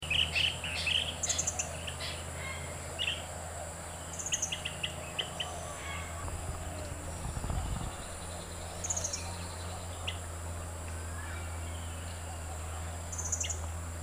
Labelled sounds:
Blue-tailed Bee-eater (Merops philippinus)
- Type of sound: call
- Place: Kinta Wetlands, nr Ipoh, Perak, Malaysia
- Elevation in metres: 35
- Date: 2009-11-23 09:00